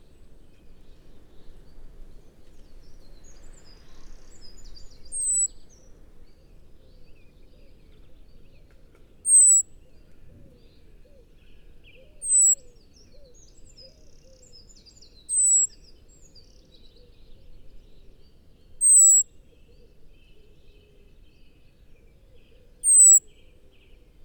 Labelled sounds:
Song Thrush (Turdus philomelos)